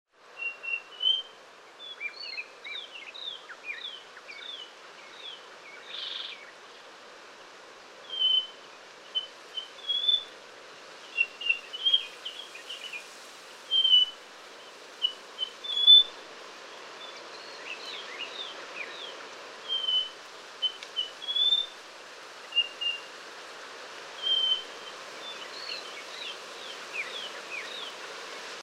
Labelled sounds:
White-browed Robin-Chat (Cossypha heuglini)
- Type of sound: song
- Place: Mutinondo Wilderness area, Northern Province, Zambia
- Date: 2016-09-14 11:00